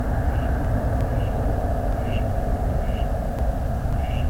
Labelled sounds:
Mallard (Anas platyrhynchos)
- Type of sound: nocturnal flight call
- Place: Great Britain (near Allesley), West Midlands, England, United Kingdom
- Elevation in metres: 100
- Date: 2021-03-19 21:14